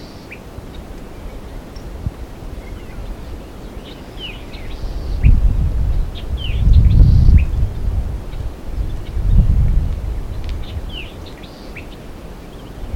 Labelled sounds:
White-eyed Vireo (Vireo griseus)
- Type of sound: song